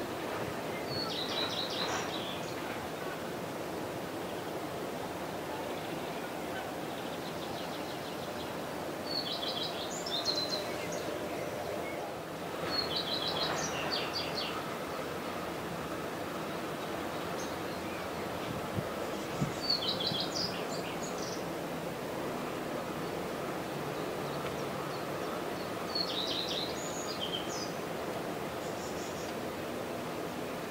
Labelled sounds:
Common Redstart (Phoenicurus phoenicurus)
- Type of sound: song